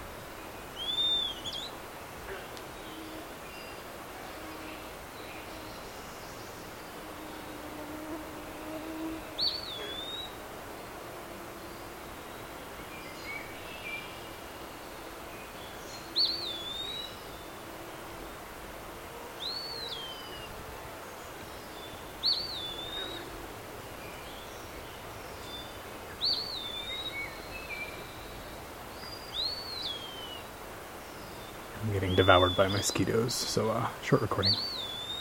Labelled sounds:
Eastern Wood Pewee (Contopus virens)
- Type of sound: song